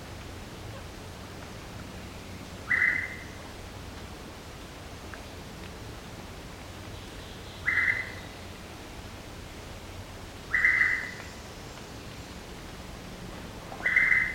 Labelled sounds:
Schwartz's Antthrush (Chamaeza turdina)
- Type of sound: call